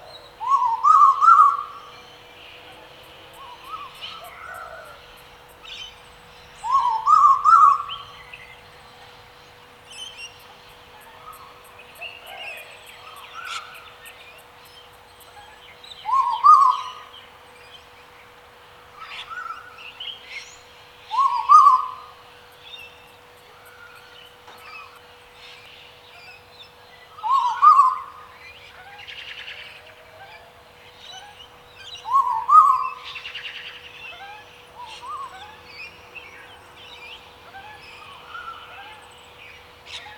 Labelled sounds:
Pacific Koel (Eudynamys orientalis)
- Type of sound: call